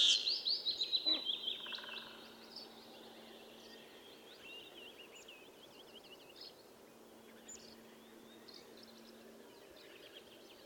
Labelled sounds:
Common Goldeneye (Bucephala clangula)